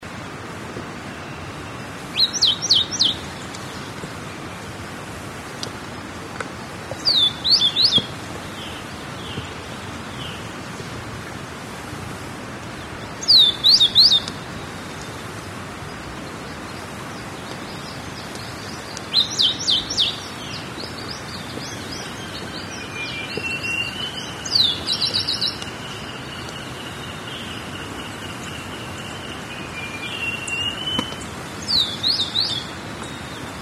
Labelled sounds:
Yellow-breasted Brushfinch (Atlapetes latinuchus)
- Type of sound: duet, song
- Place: Zamora-Chinchipe: near headquarters, Reserva Tapichalaca, Ecuador
- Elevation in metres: 2450
- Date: 2003-02-10 06:25